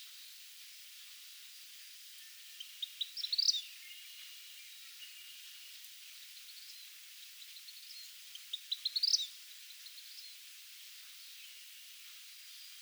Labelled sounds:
Vermilion Flycatcher (Pyrocephalus obscurus)